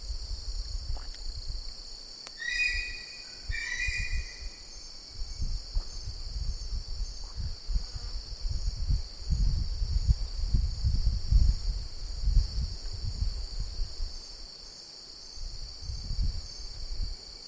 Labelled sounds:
Dusky Megapode (Megapodius freycinet)
- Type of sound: call
- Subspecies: quoyii
- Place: Jalan Logging Besar, East Morotai, Morotai Island, North Maluku, Indonesia
- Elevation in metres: 790
- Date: 2014-07-07 12:04
- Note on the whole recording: In logged forest